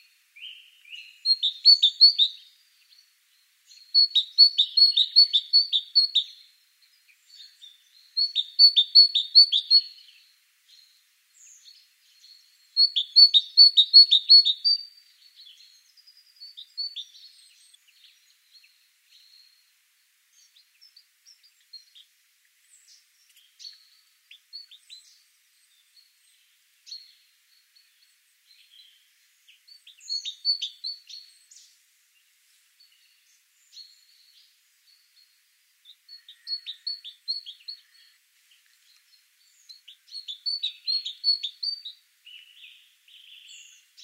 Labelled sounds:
Great Tit (Parus major)
- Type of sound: song